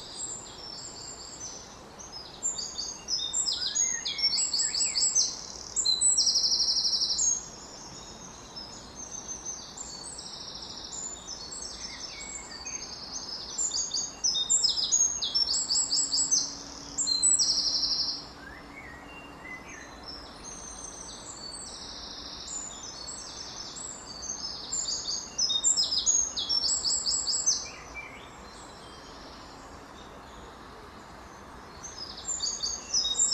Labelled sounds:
Eurasian Wren (Troglodytes troglodytes)
- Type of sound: song